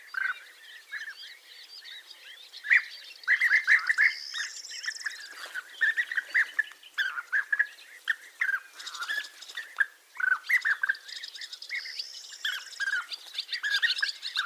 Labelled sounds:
European Bee-eater (Merops apiaster)